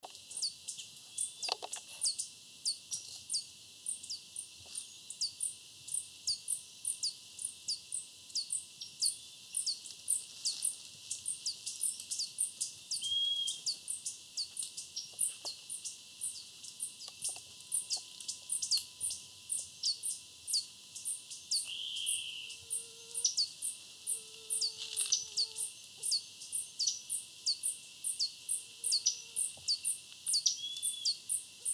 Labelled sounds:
Ruby-topaz Hummingbird (Chrysolampis mosquitus)
- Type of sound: song
- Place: Aracruz, Espírito Santo, Brazil
- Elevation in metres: 0
- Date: 2019-09-24 06:00